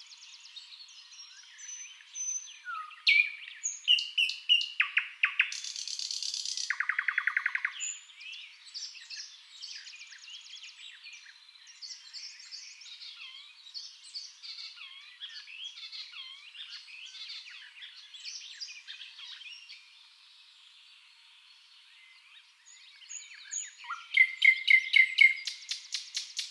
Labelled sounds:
Thrush Nightingale (Luscinia luscinia)
- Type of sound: song